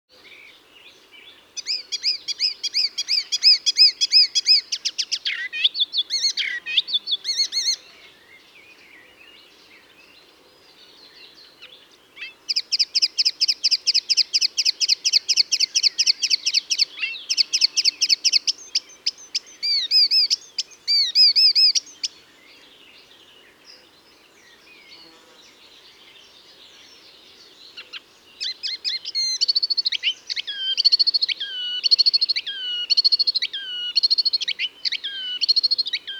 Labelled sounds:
Icterine Warbler (Hippolais icterina)
- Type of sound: song
- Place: Kråks skjutfält, Karlsborg, Västergötland, Sweden
- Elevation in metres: 100
- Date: 2013-06-06 11:19
- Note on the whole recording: Slightly different song